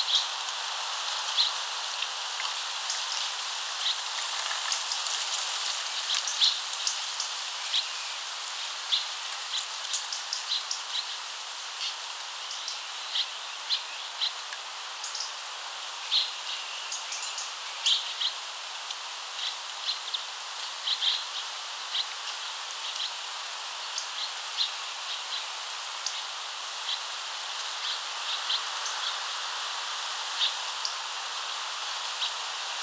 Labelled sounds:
Red-rumped Swallow (Cecropis daurica)